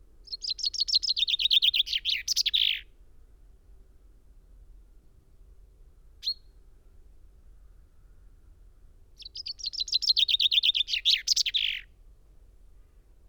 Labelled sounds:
Common Chaffinch (Fringilla coelebs)